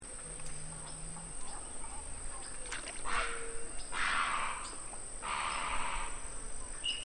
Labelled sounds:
Cocoi Heron (Ardea cocoi)
- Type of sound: call
- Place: Pantanal Wildlife Center, MT, Brazil
- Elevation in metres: 110
- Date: 2011-09-02 08:47
- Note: Single bird flushing along riverbank of gallery forest. Habitat is tropical deciduous woodland